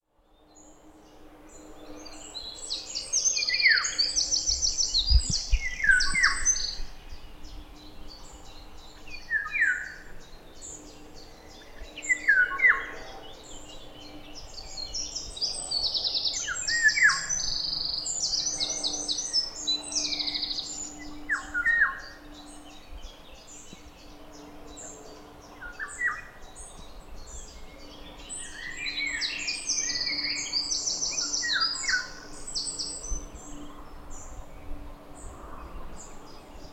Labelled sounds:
Eurasian Golden Oriole (Oriolus oriolus)
- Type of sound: song
- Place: Cravant, Yonne, Bourgogne, France
- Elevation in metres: 120
- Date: 2013-06-24 07:00